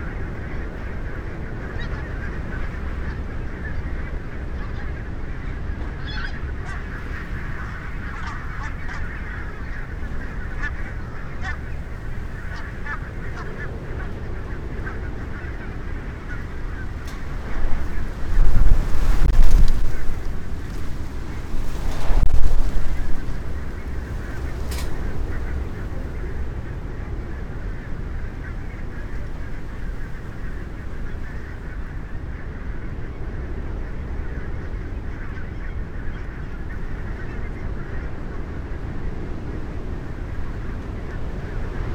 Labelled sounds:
Barnacle Goose (Branta leucopsis)